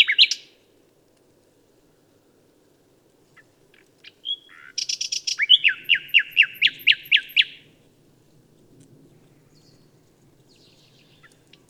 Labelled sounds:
Common Nightingale (Luscinia megarhynchos)
- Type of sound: song